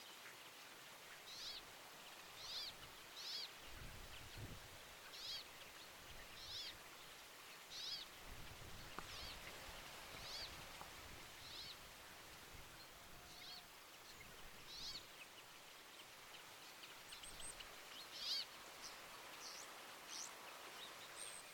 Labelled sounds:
Brambling (Fringilla montifringilla)
- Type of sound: call